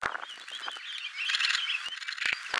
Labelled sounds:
Pine Grosbeak (Pinicola enucleator)
- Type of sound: song
- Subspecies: sakhalinensis
- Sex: male
- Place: Rausu Pass, Menashi District, Hokkaido Prefecture, Japan
- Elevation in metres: 750
- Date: 2019-06-19 13:45